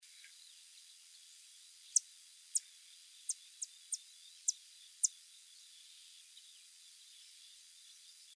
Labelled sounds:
Calliope Hummingbird (Selasphorus calliope)
- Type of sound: call
- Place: Silver Creek, Cave Creek Canyon, Cochise County, Arizona, United States
- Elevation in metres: 1500
- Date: 2010-09-09 07:15
- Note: migrant female-plumaged bird